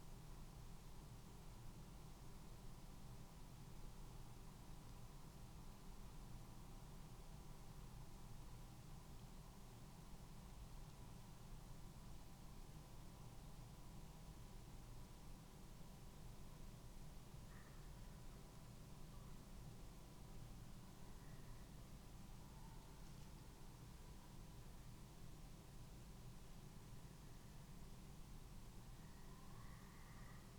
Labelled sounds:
Tawny Owl (Strix aluco)